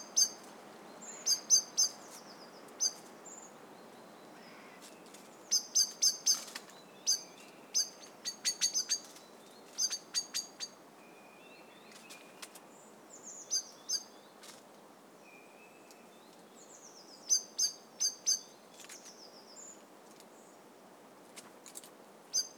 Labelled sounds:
Common Blackbird (Turdus merula)